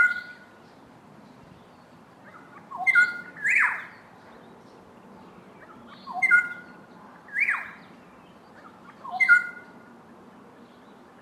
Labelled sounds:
Black-headed Oriole (Oriolus larvatus)
- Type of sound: call